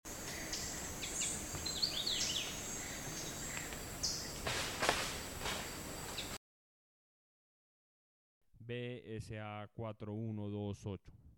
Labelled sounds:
Dusky-capped Greenlet (Pachysylvia hypoxantha)